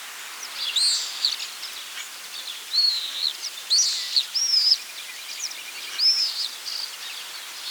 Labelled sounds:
Pallid Swift (Apus pallidus)
- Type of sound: flight call
- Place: Port-Vendres, Pyrénées-Orientales, Occitanie, France
- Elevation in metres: 50
- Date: 2018-05-20 06:30